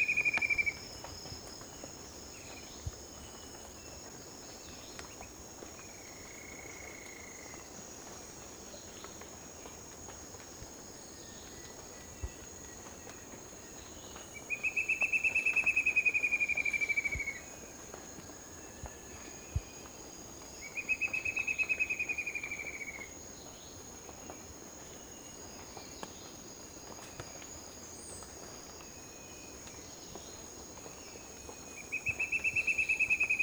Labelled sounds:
Spot-crowned Antvireo (Dysithamnus puncticeps)